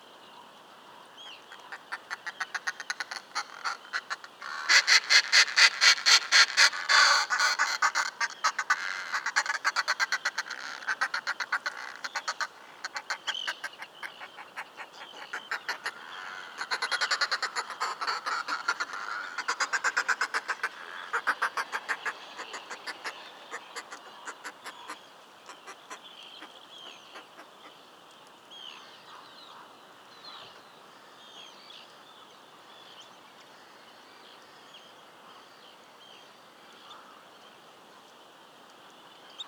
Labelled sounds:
Northern Fulmar (Fulmarus glacialis)
- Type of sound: call
- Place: Arnarstapi, Western Region, Iceland
- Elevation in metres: 10
- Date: 2018-07-14 11:00